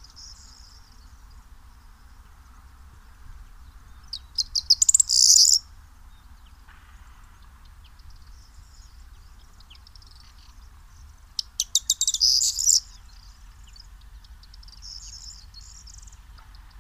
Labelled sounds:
Corn Bunting (Emberiza calandra)